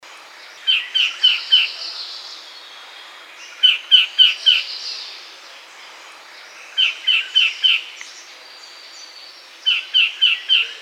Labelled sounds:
Black-collared Apalis (Oreolais pulcher)
- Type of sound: call
- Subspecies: pulcher
- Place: Rondo Retreat garden and nearby trail system, Kakamega Forest, Kakamega County, Kenya
- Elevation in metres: 1600
- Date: 2018-11-22 08:45